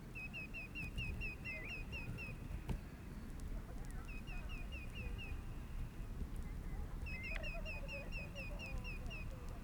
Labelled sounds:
Common Greenshank (Tringa nebularia)
- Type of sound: call
- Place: Gmina Rydzyna (near Dąbcze), leszczyński, wielkopolskie, Poland
- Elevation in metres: 90
- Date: 2019-08-26 19:20
- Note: Small water reservoir (40 ha), close to small city. Recorder Zoom H1